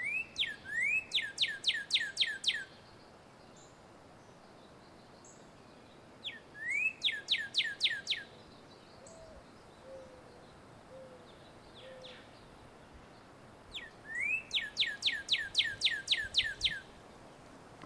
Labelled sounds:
Northern Cardinal (Cardinalis cardinalis)
- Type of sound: song